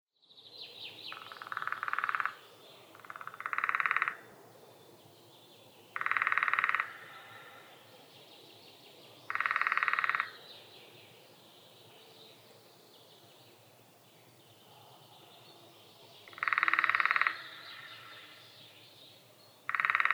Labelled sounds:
Lesser Spotted Woodpecker (Dryobates minor)
- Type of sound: drumming
- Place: Gysinge area, Sweden
- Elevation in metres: 50
- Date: 2012-04-04 07:05
- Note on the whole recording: Same bird as on XC98167 (female), but now drumming on a different branch resulting a decidedly higher-pitched drum. A second bird, probably the male of the pair, is drumming in the background